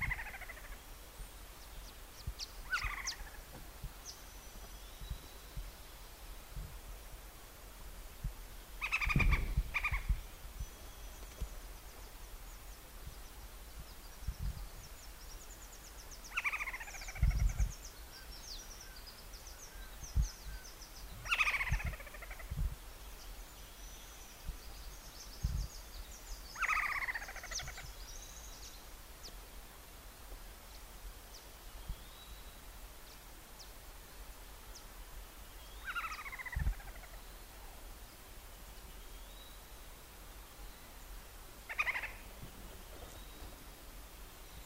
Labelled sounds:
Golden-headed Quetzal (Pharomachrus auriceps)
- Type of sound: song